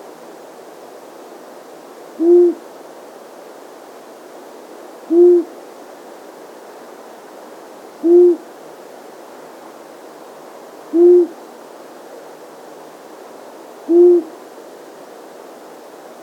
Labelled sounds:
Long-eared Owl (Asio otus)
- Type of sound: song